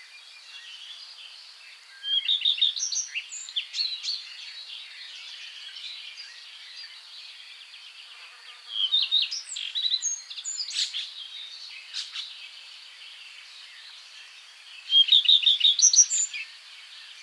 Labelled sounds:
Common Redstart (Phoenicurus phoenicurus)
- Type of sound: song